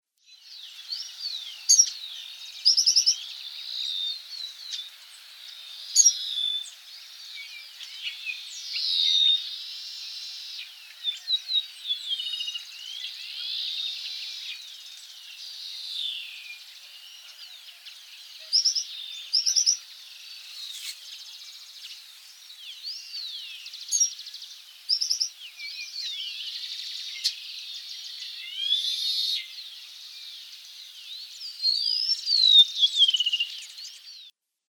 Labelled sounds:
Yellow-hooded Blackbird (Chrysomus icterocephalus)
- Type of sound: call
- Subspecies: bogotensis
- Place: Humedal Laguna del Neuta, Soacha, Cundinamarca, Colombia
- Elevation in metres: 2600
- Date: 2003-05-24